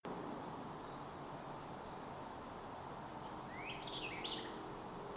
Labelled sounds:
White-eyed Vireo (Vireo griseus)
- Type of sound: song
- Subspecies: griseus
- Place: Double Trouble State Park, Ocean County, New Jersey, United States
- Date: 2019-06-01 19:30
- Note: Life bird. Thought I had recorded a longer sequence from this bird, but evidently failed. Luckily I captured this single song. The bird gave no other song types while I was present